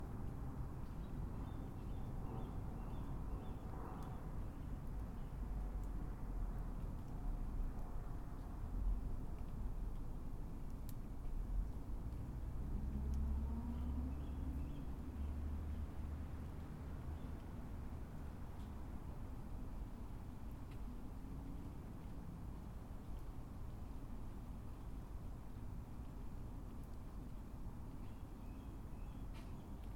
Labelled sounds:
Song Thrush (Turdus philomelos)
- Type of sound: dawn song
- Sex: male
- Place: Great Britain (near London), Greater London, England, United Kingdom
- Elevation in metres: 70
- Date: 2020-07-26 03:00
- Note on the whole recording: Unmodified recording using Tascam DR-05x One singing early morning on Noc Mig recording